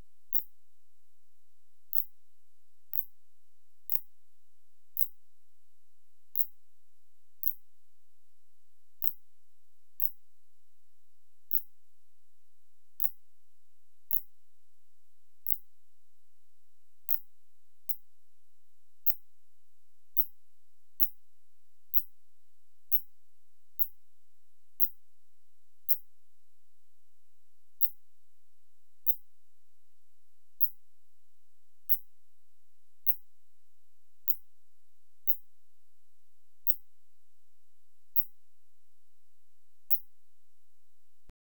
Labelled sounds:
Mediterranean Katydid (Phaneroptera nana)
- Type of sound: ? calling song